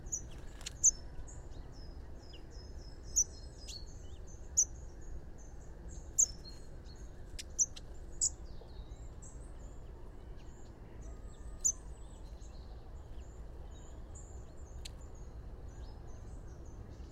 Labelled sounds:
Long-tailed Tit (Aegithalos caudatus)
- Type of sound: call
- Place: Valle du Gesvres entre pont de Massigné y Pont de Forges, La Chapelle-sur-Erdre, Loire-Atlantique, Pays de la Loire, France
- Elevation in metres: 10
- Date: 2016-10-11 10:30